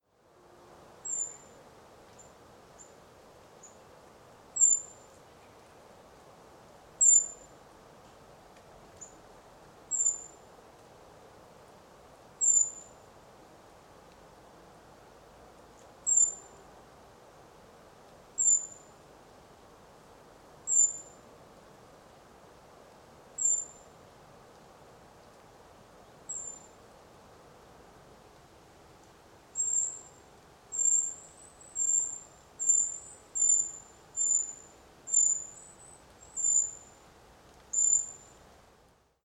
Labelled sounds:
Eurasian Treecreeper (Certhia familiaris)
- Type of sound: call
- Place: Överrödå, Umeå, Västerbottens län, Sweden
- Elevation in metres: 280
- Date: 2020-10-18 12:00
- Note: Feeding site in old-growth coniferous forest dominated by Norway spruce